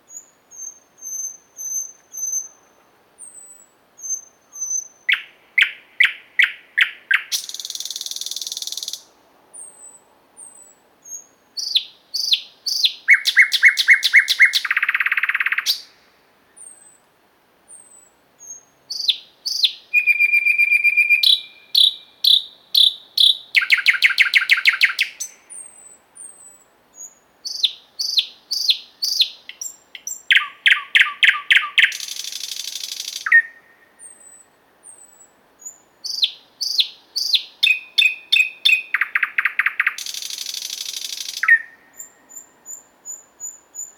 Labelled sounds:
Thrush Nightingale (Luscinia luscinia)
- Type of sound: song